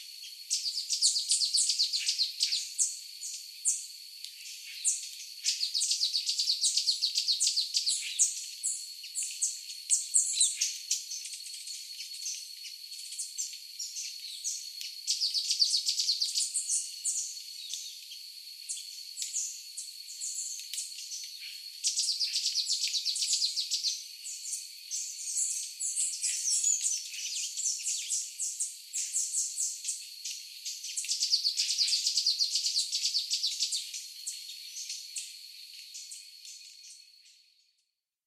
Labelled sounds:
Streak-capped Antwren (Terenura maculata)
- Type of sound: call
- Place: Reserva Ecológica de Guapi Açu (REGUA), RJ, Brazil
- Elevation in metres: 30
- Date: 2015-09-06 10:00